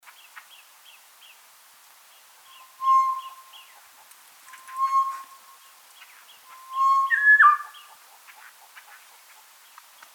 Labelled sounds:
East Coast Boubou (Laniarius sublacteus)
- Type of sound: call
- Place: Arabuko-Sokoke Forest, Kenya
- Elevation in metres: 60
- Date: 2018-12-05 10:29